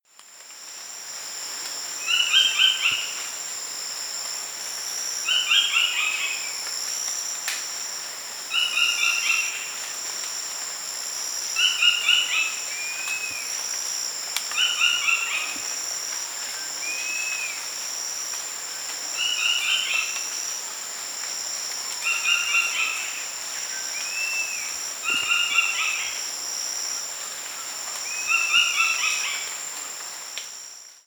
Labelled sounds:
Buff-throated Foliage-gleaner (Automolus ochrolaemus)
- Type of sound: song
- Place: Kourou, piste de la Montagne Plomb, French Guiana
- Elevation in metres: 10
- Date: 2020-01-13 15:00